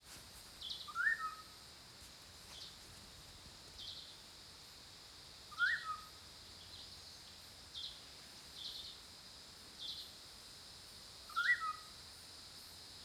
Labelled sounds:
Streak-breasted Scimitar Babbler (Pomatorhinus ruficollis)
- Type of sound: call
- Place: Dashiba, Longcanggou, Ya'an, Sichuan, China
- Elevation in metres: 1500
- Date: 2022-06-10 10:13